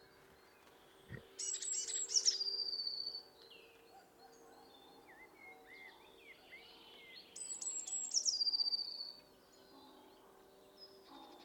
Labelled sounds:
Eurasian Blue Tit (Cyanistes caeruleus)
- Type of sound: call, song
- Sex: male
- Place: Bernissart, Hainaut, Région wallonne, Belgium
- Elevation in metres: 20
- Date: 2020-04-01 00:00
- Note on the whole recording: HP filter 750Hz -6dB, Teling Pro 5 + H5N